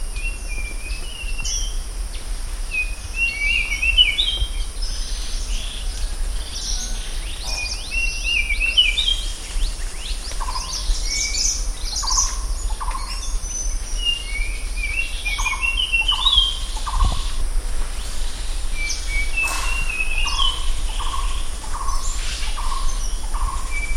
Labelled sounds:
Pale Blue Flycatcher (Cyornis unicolor)
- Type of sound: song
- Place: Kaeng Krachan National Park, KM 26-29, Phetchaburi, Thailand
- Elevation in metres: 900
- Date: 2015-02-07 15:00